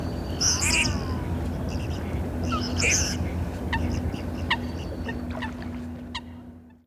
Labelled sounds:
Red-crested Pochard (Netta rufina)
- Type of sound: call
- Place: Lüscherz, Erlach, Bern, Switzerland
- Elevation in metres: 440
- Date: 2021-01-20 10:30